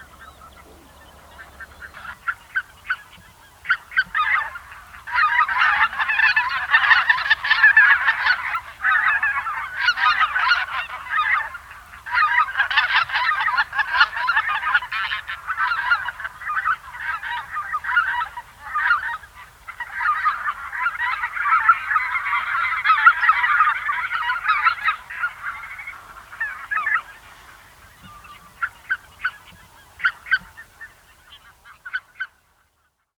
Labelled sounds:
Greater White-fronted Goose (Anser albifrons)
- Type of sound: call